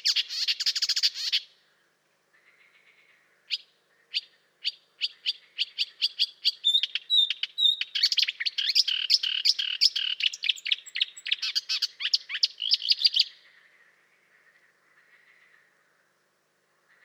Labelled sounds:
Marsh Warbler (Acrocephalus palustris)
- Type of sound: song